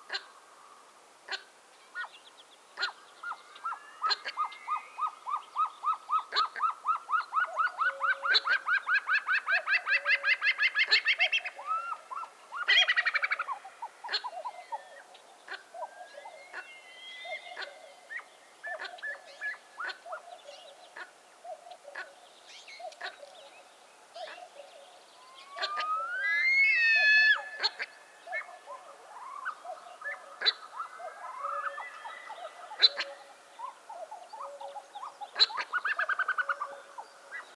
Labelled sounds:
Altai Snowcock (Tetraogallus altaicus)